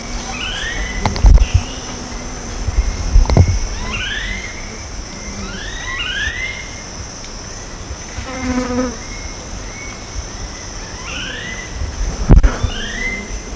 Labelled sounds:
Black-faced Cotinga (Conioptilon mcilhennyi)
- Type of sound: song
- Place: Cocha Cashu Biological Station, Manu National Park, Peru
- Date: 2001-08-29
- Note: Recording (but not sound of interest) edited. series songs involving one close and one far bird. Habitat: Evergreen lowland forest, Flood plain forest. Ref: CC11B732